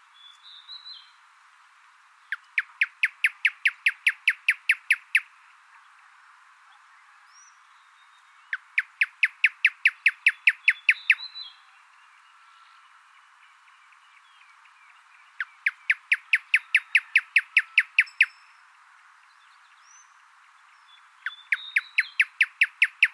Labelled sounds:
Elegant Crescentchest (Melanopareia elegans)
- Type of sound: song